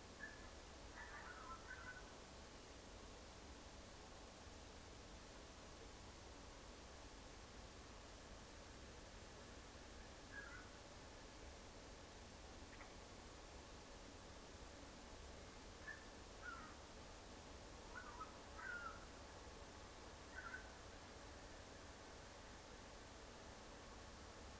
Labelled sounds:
Greater White-fronted Goose (Anser albifrons)
- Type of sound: nocturnal flight call